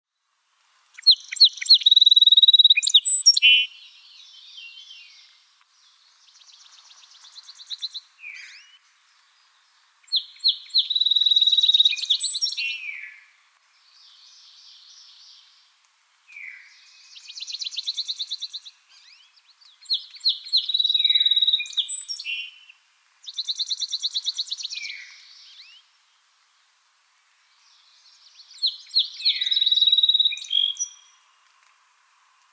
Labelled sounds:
Song Sparrow (Melospiza melodia)
- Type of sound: song
- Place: Frelighsburg, Brome-Missisquoi, Québec, Canada
- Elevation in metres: 110
- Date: 2014-05-24 07:23
- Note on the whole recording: Habitat: mature mixed forest